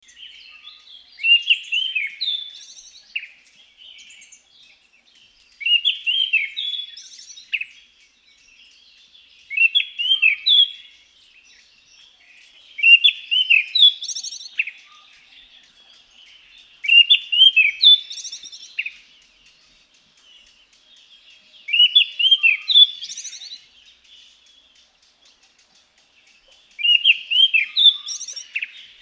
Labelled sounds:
Abyssinian Thrush (Turdus abyssinicus)
- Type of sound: song
- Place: Harenna Forest, Ethiopia
- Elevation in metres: 4000
- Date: 2015-01-02 08:00
- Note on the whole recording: song from an unseen bird perched fairly low in dense growth along a road through primary forest